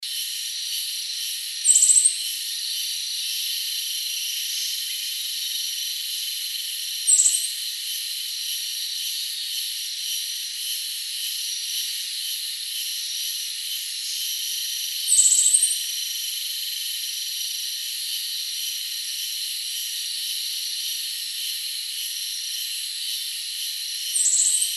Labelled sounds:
Yellow-breasted Flowerpecker (Prionochilus maculatus)
- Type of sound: song
- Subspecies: maculatus
- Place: Kubah National Park, nr Park HQ, Sarawak, Malaysia
- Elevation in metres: 180
- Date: 2014-02-19 16:21